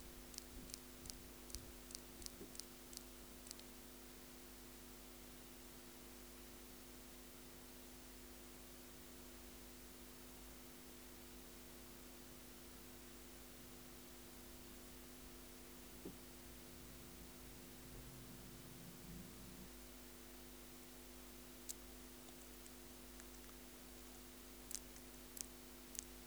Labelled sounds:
Elegant Bright Bush-cricket (Poecilimon elegans)
- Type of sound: calling song